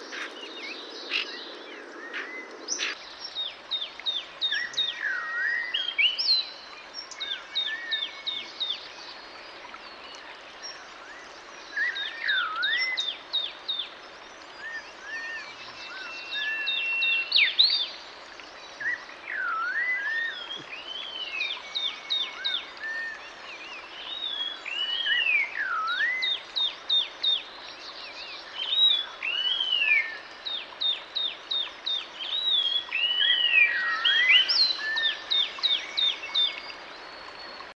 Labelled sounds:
Three-toed Parrotbill (Cholornis paradoxus)
- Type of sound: call